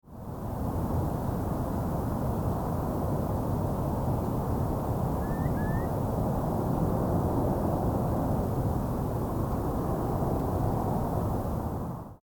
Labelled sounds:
Eurasian Curlew (Numenius arquata)
- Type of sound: flight call, nocturnal flightcall
- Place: Helsinki, Helsinki, Uusimaa, Finland
- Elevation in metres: 40
- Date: 2019-04-26 00:52